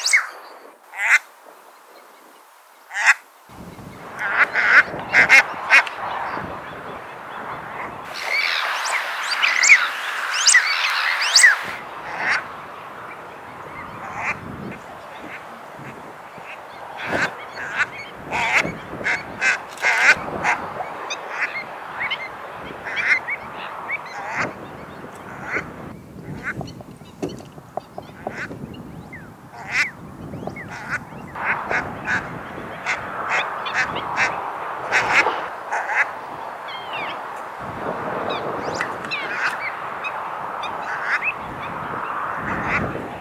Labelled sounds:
Common Shelduck (Tadorna tadorna)